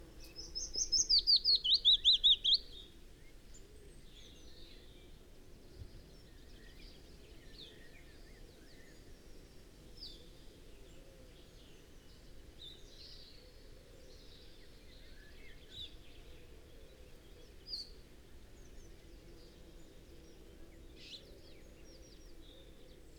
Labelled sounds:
Willow Warbler (Phylloscopus trochilus)
- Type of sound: call, song
- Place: Ryedale District (near West Lutton), North Yorkshire, England, United Kingdom
- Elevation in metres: 100
- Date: 2016-07-10 06:30